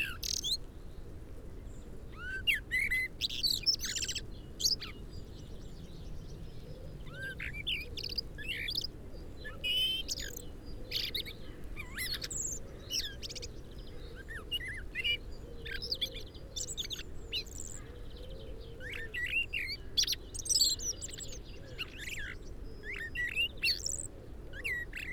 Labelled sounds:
Common Blackbird (Turdus merula)
- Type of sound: song